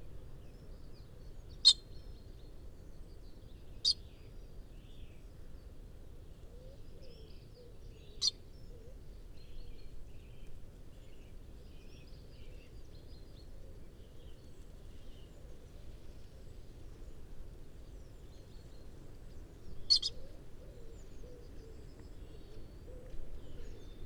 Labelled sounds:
Common Pheasant (Phasianus colchicus)